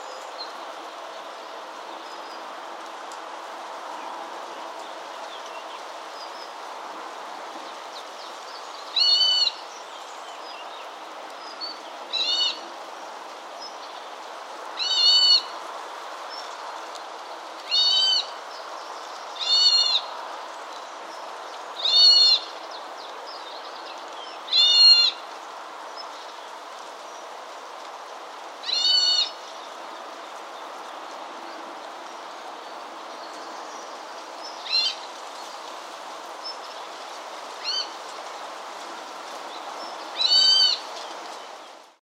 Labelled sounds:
Water Rail (Rallus aquaticus)
- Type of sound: call